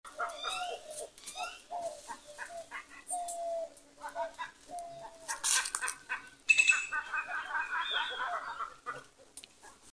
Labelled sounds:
Boat-billed Heron (Cochlearius cochlearius)
- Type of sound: song
- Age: adult
- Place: Segunda Ampliación del Ojo de Agua, Gómez Farías, Tamaulipas, Mexico
- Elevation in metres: 90
- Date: 2023-04-15 10:22